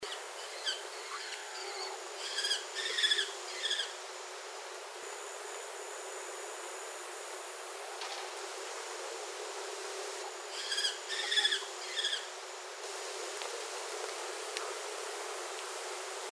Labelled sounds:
Aplomado Falcon (Falco femoralis)
- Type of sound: call, flight call
- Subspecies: femoralis
- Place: Granja Villa Luz / Guadalupe, Huila, Colombia
- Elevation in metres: 900
- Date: 2021-03-20 14:00